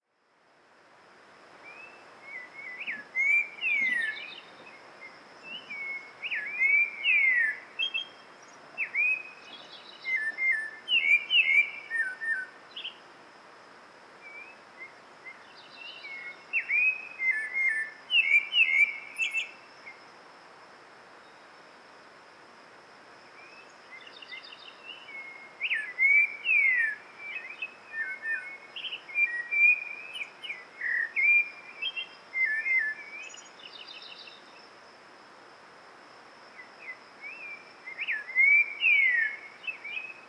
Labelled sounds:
Rufous-bellied Thrush (Turdus rufiventris)
- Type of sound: dawn song, song
- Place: Santo André, Santo André, São Paulo, Brazil
- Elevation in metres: 800
- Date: 2020-09-12 03:30